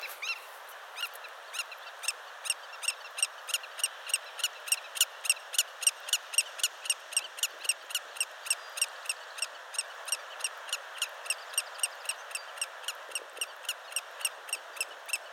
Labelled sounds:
Willet (Tringa semipalmata)
- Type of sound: call
- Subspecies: semipalmata
- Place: Laudholm Beach, Wells, United States
- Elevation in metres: 0
- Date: 2019-06-29 07:30